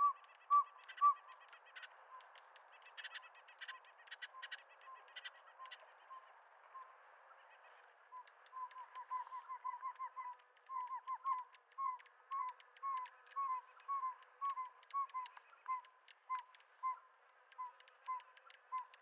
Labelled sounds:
Mountain Pygmy Owl (Glaucidium gnoma)
- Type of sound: call